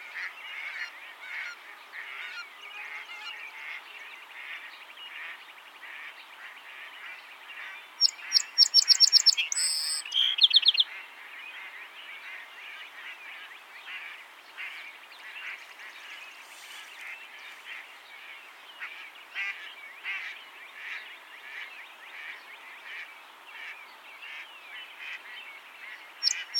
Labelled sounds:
Song Sparrow (Melospiza melodia)
- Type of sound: song